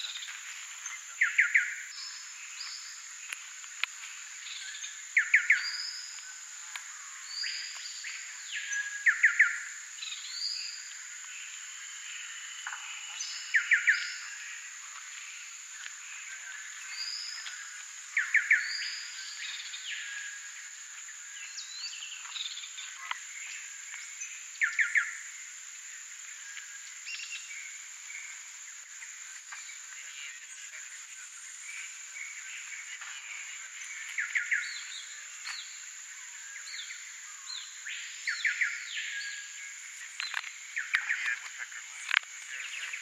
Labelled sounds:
Buff-breasted Wren (Cantorchilus leucotis)
- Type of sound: call